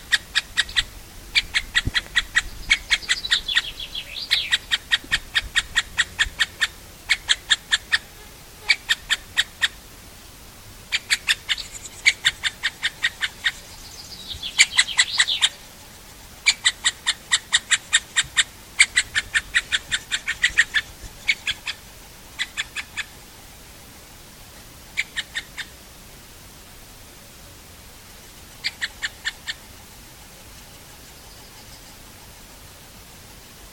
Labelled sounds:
Middle Spotted Woodpecker (Dendrocoptes medius)
- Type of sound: alarm call